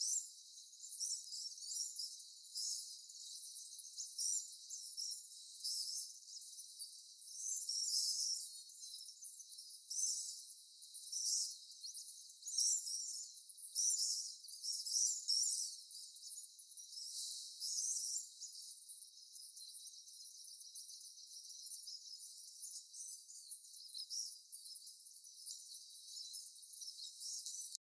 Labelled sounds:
Purple-crowned Lorikeet (Parvipsitta porphyrocephala)
- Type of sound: call